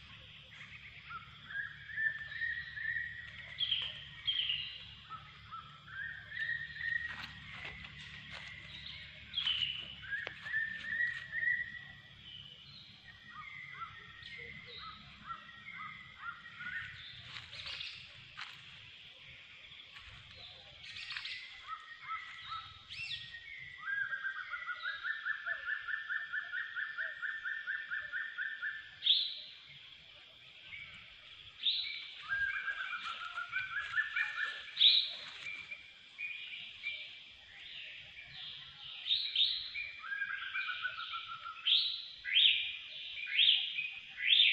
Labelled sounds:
Rüppell's Robin-Chat (Cossypha semirufa)